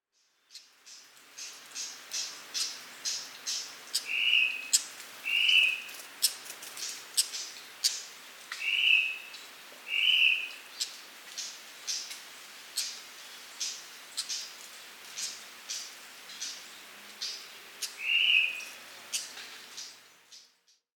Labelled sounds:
Mountain Mouse-warbler (Origma robusta)
- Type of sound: call
- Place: near Kumul Lodge, Enga province, Papua New Guinea
- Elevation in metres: 2400
- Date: 2012-07-24 08:00